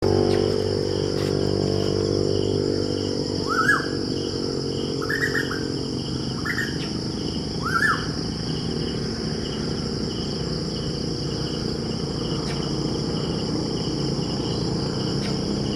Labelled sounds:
Asian Koel (Eudynamys scolopaceus)
- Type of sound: call
- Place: Puerto Galera, Oriental Mindoro, MIMAROPA, Philippines
- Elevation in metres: 340
- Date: 2016-10-18 08:00